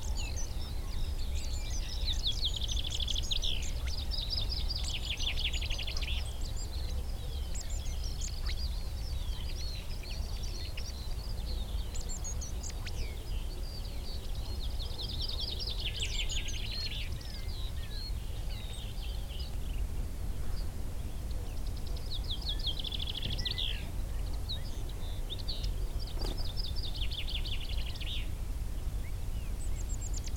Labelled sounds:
Long-tailed Tit (Aegithalos caudatus)